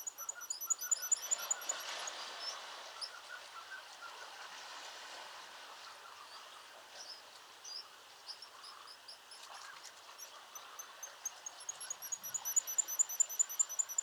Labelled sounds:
Black Guillemot (Cepphus grylle)